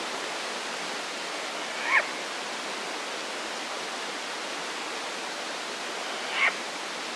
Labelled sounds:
Short-eared Owl (Asio flammeus)
- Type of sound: flight call
- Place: Golden Spike NHS, Corinne, Box Elder County, Utah, United States
- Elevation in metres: 1500
- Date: 2016-03-02 18:10
- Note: Heard while bird was flying and hunting in area